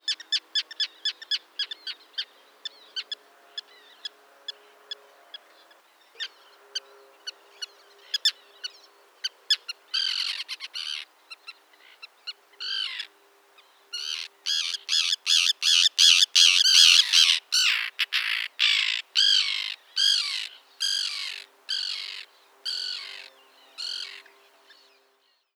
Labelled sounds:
Common Tern (Sterna hirundo)
- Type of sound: alarm call, duet
- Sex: female, male
- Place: Aardlapalu, Kastre Rural Municipality, Tartu maakond, Estonia
- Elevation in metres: 30
- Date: 2021-07-18 06:30
- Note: Kik, kreea, kree-a-kik calls. HPF